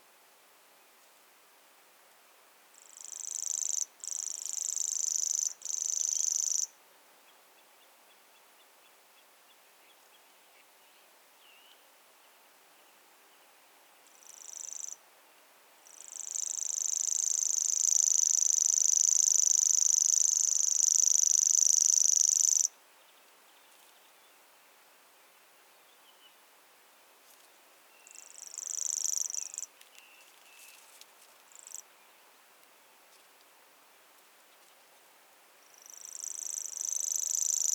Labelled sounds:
Common Grasshopper Warbler (Locustella naevia)
- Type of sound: song